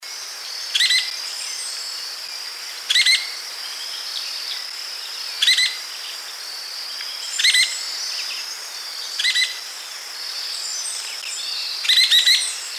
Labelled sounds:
Yellow-fronted Woodpecker (Melanerpes flavifrons)
- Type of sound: song
- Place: Ubatuba, SP. Corcovado, Brazil
- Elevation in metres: 20
- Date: 1995-11-17 07:00